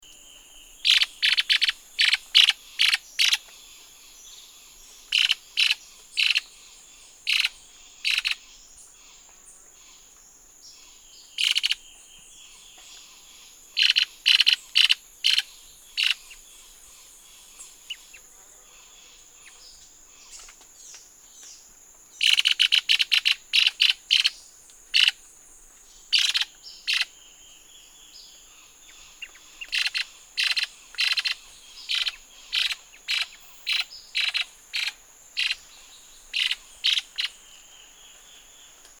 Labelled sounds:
Stub-tailed Antbird (Sipia berlepschi)
- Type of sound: call
- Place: La Union Road, 6.5 km NW of Alto Tambo, Esmeraldas, Ecuador
- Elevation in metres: 650
- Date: 2011-07-31 09:30
- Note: calls from a pair of birds in response to playback